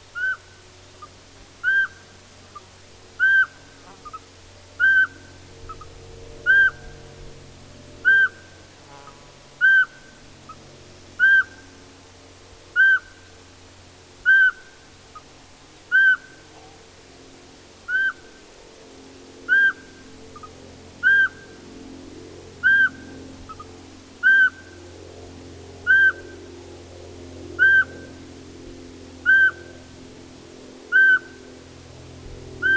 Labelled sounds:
Eurasian Pygmy Owl (Glaucidium passerinum)
- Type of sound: song